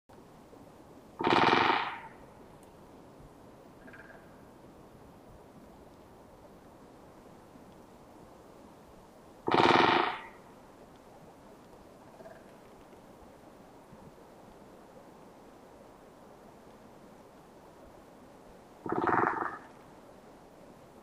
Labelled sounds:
Great Spotted Woodpecker (Dendrocopos major)
- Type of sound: drumming
- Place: Brandenburg (near Heidesee), Brandenburg, Germany
- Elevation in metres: 40
- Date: 2017-02-12 08:20